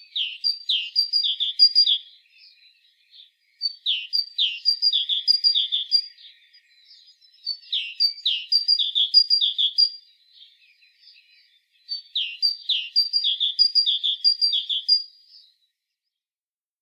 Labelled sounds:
Great Tit (Parus major)
- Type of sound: song